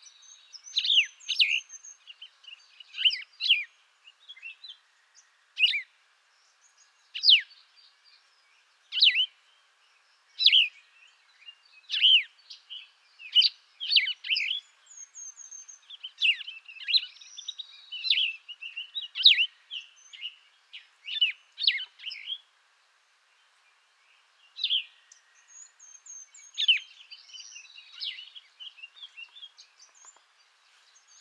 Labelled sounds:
Plumbeous Vireo (Vireo plumbeus)